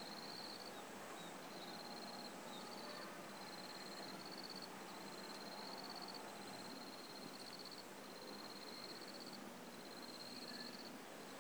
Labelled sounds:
Loxoblemmus parabolicus
- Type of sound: calling song